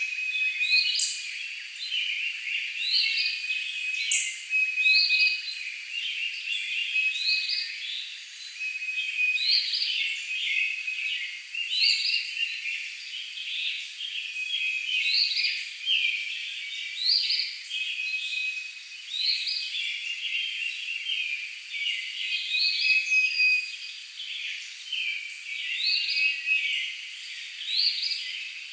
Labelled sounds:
Eastern Phoebe (Sayornis phoebe)
- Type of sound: song
- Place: Hendrix Habitat - Fairview, Williamson County, Tennessee, United States
- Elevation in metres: 260
- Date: 2020-05-26 05:30
- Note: Recorded using AudioMoth 1.1.0